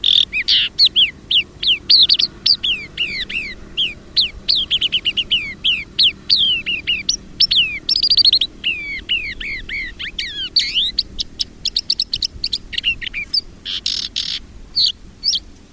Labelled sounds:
Sykes's Lark (Galerida deva)
- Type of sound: song